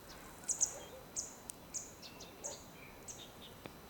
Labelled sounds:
Grey Wagtail (Motacilla cinerea)
- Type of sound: flight call
- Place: 哑河细流, Beijing, China
- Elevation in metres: 70
- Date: 2022-05-19 18:34